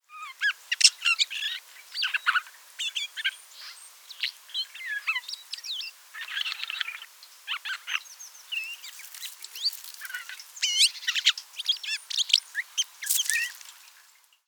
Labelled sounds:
Siberian Jay (Perisoreus infaustus)
- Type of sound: song
- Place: Sør-Fron, Oppland, Norway
- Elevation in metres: 800
- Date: 2016-03-25 08:00